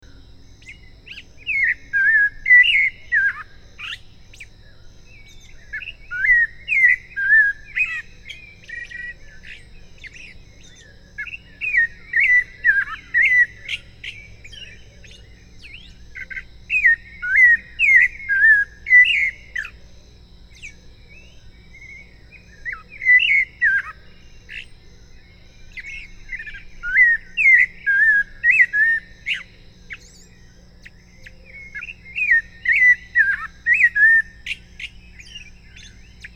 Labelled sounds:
Clay-colored Thrush (Turdus grayi)
- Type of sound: song
- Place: Campamento Extremo Internacional, Santa Cruz de Yojoa, Departamento de Cortés, Honduras
- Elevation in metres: 750
- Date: 2019-07-03 04:35